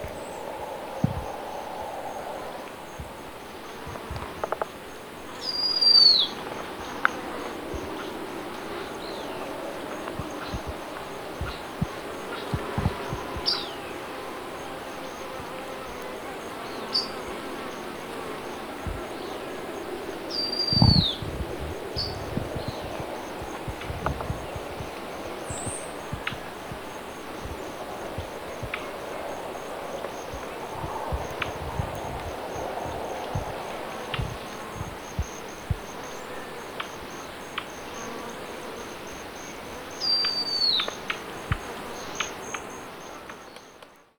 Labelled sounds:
Greenish Elaenia (Myiopagis viridicata)
- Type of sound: call